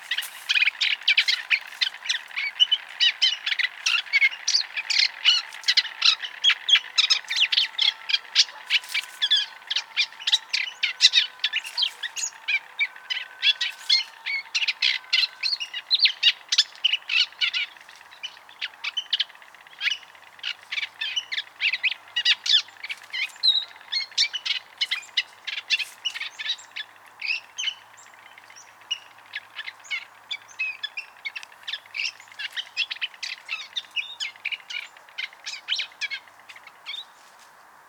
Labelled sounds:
Moustached Warbler (Acrocephalus melanopogon)
- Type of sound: song
- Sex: male
- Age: adult
- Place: Lattes, Hérault, Languedoc-Roussillon Midi-Pyrénées, France
- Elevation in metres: 0
- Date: 2024-02-14 18:20